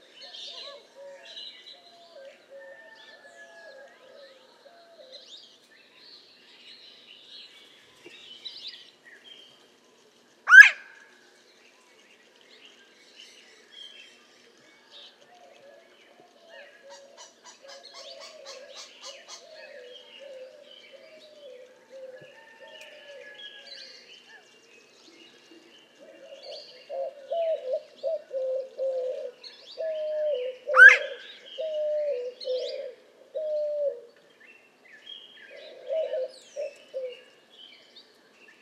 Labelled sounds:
White-winged Dove (Zenaida asiatica)
- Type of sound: song